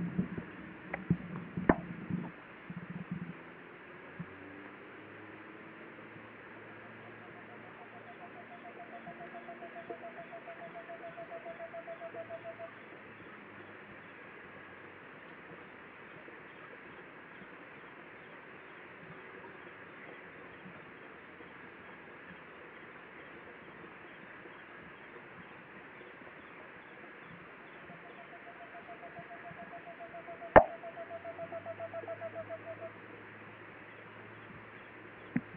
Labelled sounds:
Cloud-forest Screech Owl (Megascops marshalli)
- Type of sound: song